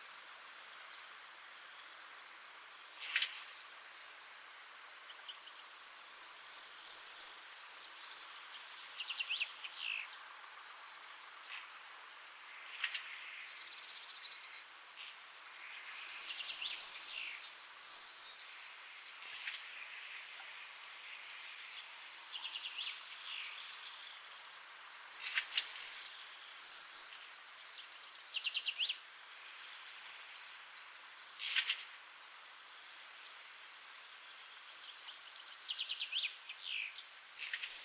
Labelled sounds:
Yellowhammer (Emberiza citrinella)
- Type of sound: song